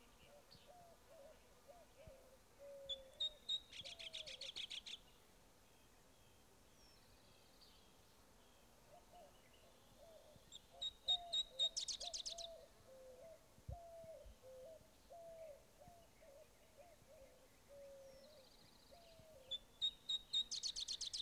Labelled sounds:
Abert's Towhee (Melozone aberti)
- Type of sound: song